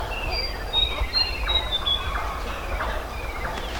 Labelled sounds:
White-throated Fantail (Rhipidura albicollis)
- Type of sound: song
- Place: Royal Chitwan NP, Temple Tiger Lodge, Nepal
- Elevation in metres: 160
- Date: 1999-03-19